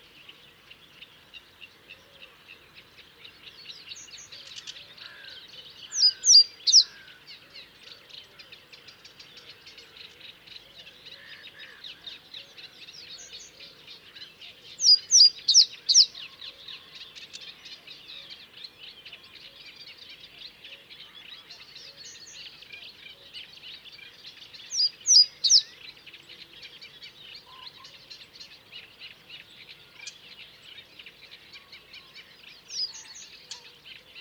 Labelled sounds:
Common Reed Bunting (Emberiza schoeniclus)
- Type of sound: song